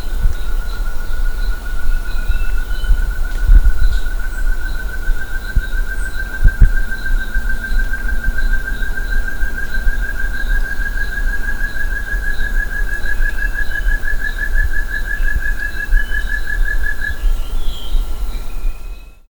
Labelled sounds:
Barred Antthrush (Chamaeza mollissima)
- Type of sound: song